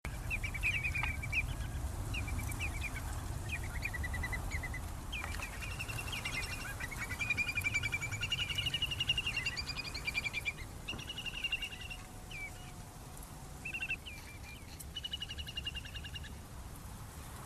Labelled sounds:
Eurasian Whimbrel (Numenius phaeopus)
- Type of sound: call
- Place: PN Ria Formosa--salinas do Ramalhete (near Faro), Faro, Faro, Portugal
- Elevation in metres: 0
- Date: 2018-08-27 18:46